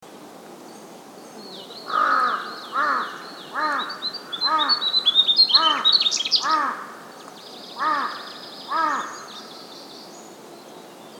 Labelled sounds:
Large-billed Crow (Corvus macrorhynchos)
- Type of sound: call
- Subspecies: mandshuricus
- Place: Vaninskiy rayon, Khabarovsk Krai, Russian Federation
- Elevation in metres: 50
- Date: 2013-06-15 11:30